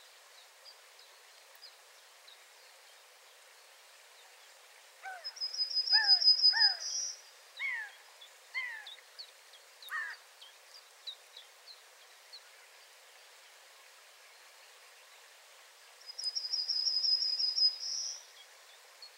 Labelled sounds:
Eurasian Jay (Garrulus glandarius)
- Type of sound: call